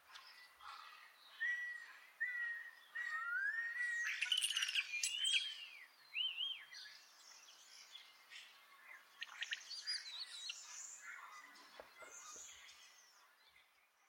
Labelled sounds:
Spotless Starling (Sturnus unicolor)
- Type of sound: song